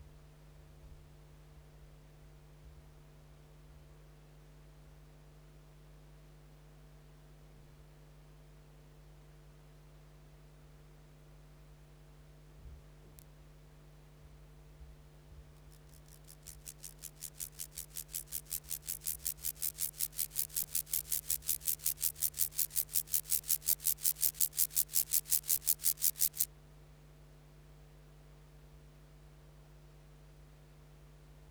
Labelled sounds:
Heath Grasshopper (Chorthippus vagans)
- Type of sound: calling song
- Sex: male
- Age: adult
- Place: Pont-de-Barret, France
- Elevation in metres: 283
- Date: 2009-08-07 17:18
- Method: studio recording